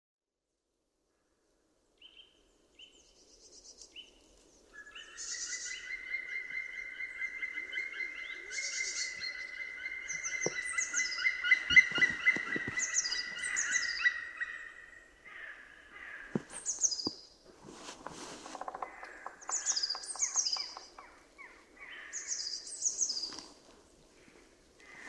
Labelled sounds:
Black Woodpecker (Dryocopus martius)
- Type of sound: call
- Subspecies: martius
- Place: Höganäs, Skåne County, Sweden
- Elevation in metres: 50
- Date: 2013-03-15 11:00
- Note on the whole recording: Lone bird joined by calling bird, flying in. Sounds of the two birds moving along treetrunk, then different sounds and calls when birds interacting